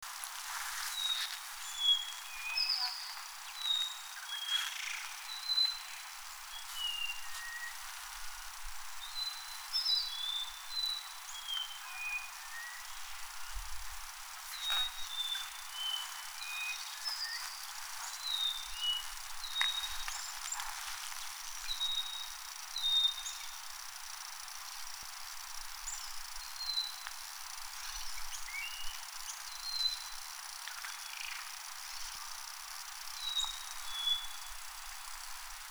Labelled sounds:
Black-chinned Yuhina (Yuhina nigrimenta)
- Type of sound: song
- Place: Enshi Tujiazumiaozuzizhizhou, Hubei Sheng, China
- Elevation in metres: 1200
- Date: 2021-03-06 10:00
- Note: The same species as in XC657064. Recorded in the same county. Similar habitat. The habitat is broad-leaf forest, with some planted China fir, mountain area. Not far from village. It sounds the bird was singing in the middle of bush, from a distance. The background noise in the latter part of this recording is water seeping out from a water pipe along the road